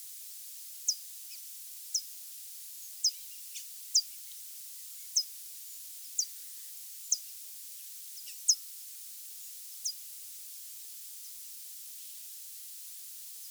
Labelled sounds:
Rufous-collared Sparrow (Zonotrichia capensis)
- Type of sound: call